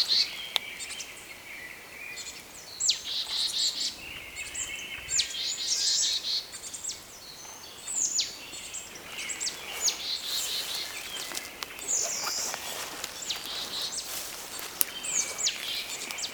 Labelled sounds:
Marsh Tit (Poecile palustris)
- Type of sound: call